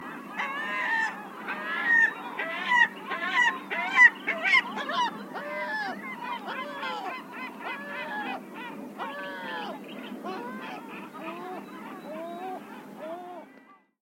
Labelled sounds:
Yellow-legged Gull (Larus michahellis)
- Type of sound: call
- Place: Chablais de Cudrefin, VD, Switzerland
- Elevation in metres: 420
- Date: 2014-06-03 12:30